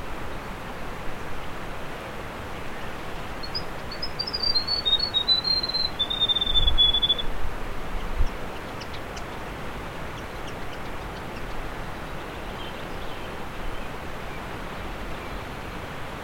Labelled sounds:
Grey Gerygone (Gerygone igata)
- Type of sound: song